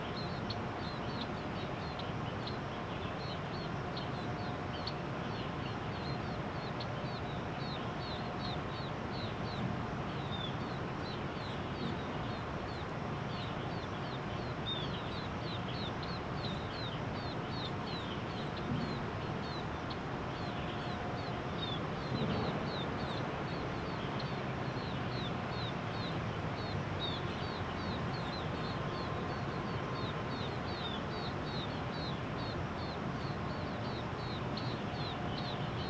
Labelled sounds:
Scaly-breasted Munia (Lonchura punctulata)
- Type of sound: begging call, call
- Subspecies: topela
- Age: adult, juvenile
- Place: Taiwan, Tainan City
- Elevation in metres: 40
- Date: 2020-12-12 10:17